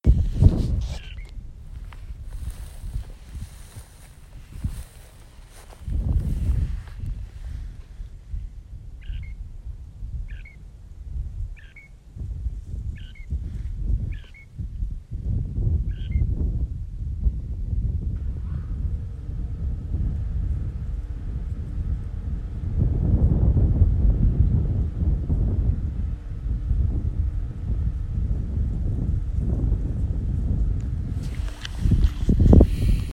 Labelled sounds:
Loggerhead Shrike (Lanius ludovicianus)
- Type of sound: song
- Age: adult
- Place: CR 350, Merkel, Taylor County, Texas, United States
- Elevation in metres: 600
- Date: 2020-02-08 16:30
- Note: Amplified. Perched in a small tree spontaneously calling and singing